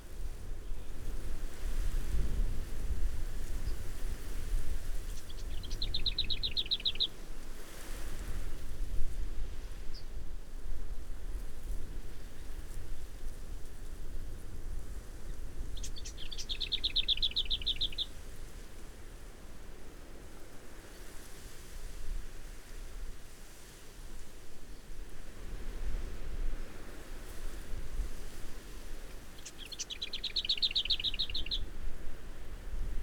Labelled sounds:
Lesser Whitethroat (Curruca curruca)
- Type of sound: song